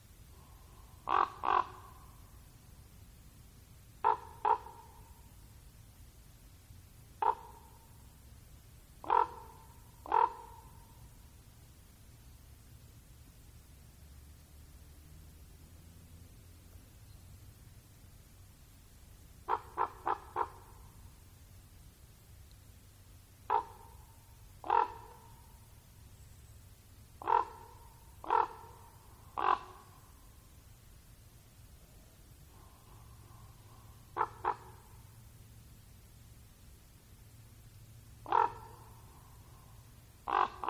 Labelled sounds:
Northern Raven (Corvus corax)
- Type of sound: call